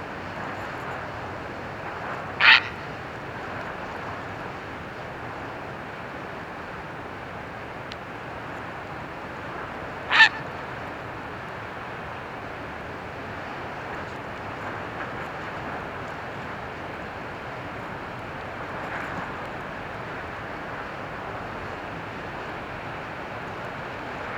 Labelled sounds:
Grey Heron (Ardea cinerea)
- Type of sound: nocturnal flight call